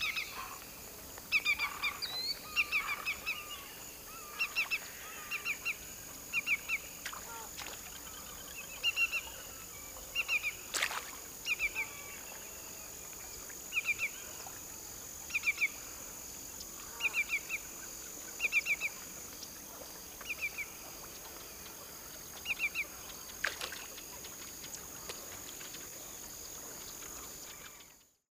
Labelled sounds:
Greater Yellowlegs (Tringa melanoleuca)